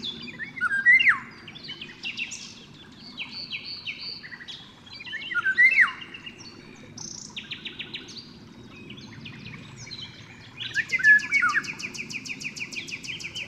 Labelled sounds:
Eurasian Golden Oriole (Oriolus oriolus)
- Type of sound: song